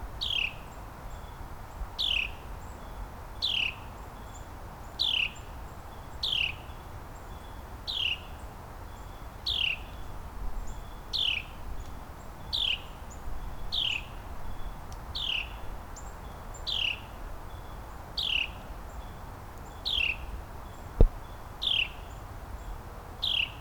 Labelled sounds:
Carolina Wren (Thryothorus ludovicianus)
- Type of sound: call